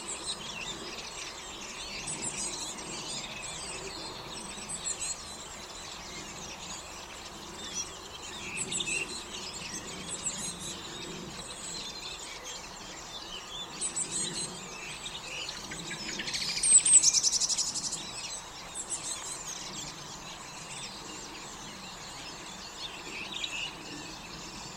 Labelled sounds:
Redwing (Turdus iliacus)